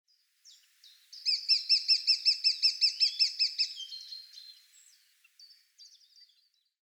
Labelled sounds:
Lesser Spotted Woodpecker (Dryobates minor)
- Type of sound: call
- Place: Engelenberg Z, Meijendel, Wassenaar, ZH, Netherlands
- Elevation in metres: 5
- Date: 2014-03-24 06:55